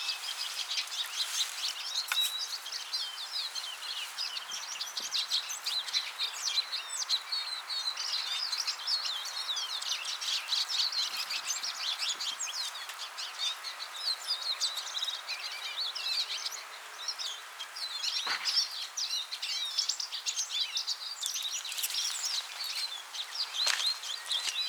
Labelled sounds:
Lesser Goldfinch (Spinus psaltria)
- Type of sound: subsong
- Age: adult
- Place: Fort Collins, Larimer County, Colorado, United States
- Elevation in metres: 1600
- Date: 2021-01-30 13:30